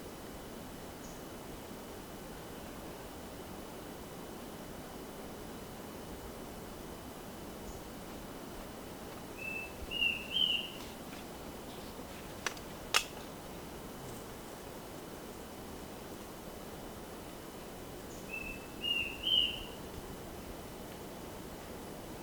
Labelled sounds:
Cundinamarca Antpitta (Grallaria kaestneri)
- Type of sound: song